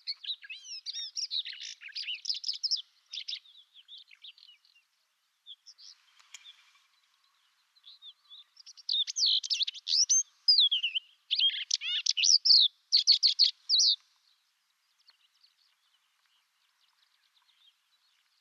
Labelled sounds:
Athi Short-toed Lark (Alaudala athensis)